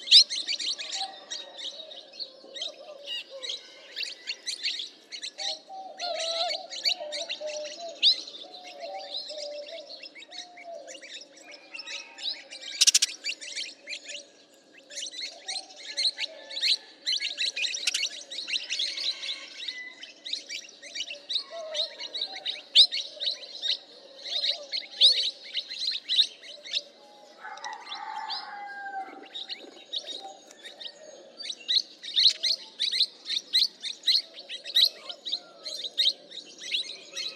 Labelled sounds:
White-winged Dove (Zenaida asiatica)